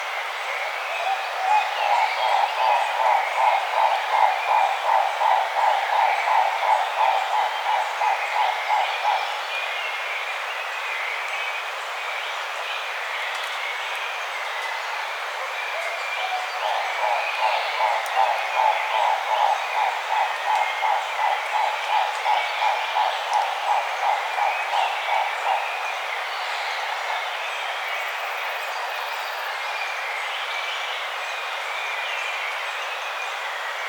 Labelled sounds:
Livingstone's Turaco (Tauraco livingstonii)
- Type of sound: song
- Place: Vikongwa camp and general area, Ndundulu, Udzungwa Mts, Tanzania
- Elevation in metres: 1385
- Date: 2018-11-03 05:38
- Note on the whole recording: Volume increase and high pass filter applied using Audacity. Song from morning roost site(s)